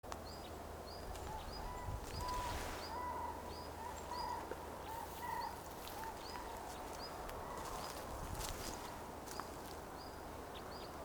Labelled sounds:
Common Crane (Grus grus)
- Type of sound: call
- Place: Surgutsky District, Khanty-Mansiyskiy avtonomnyy okrug, Russian Federation
- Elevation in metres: 40
- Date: 2018-05-29 10:00